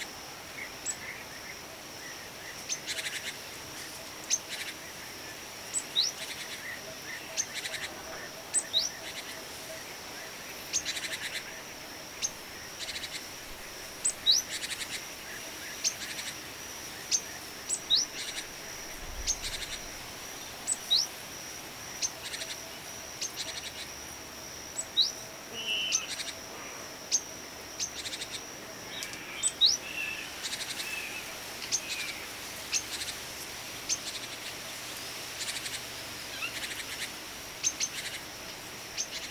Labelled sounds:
Great Tit (Parus major)
- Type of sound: song